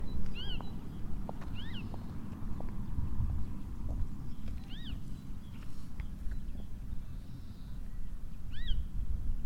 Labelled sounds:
Western Marsh Harrier (Circus aeruginosus)
- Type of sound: flight call
- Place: Segrià (near Torres de Segre), Lleida, Catalunya, Spain
- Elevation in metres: 150
- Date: 2021-03-27 13:30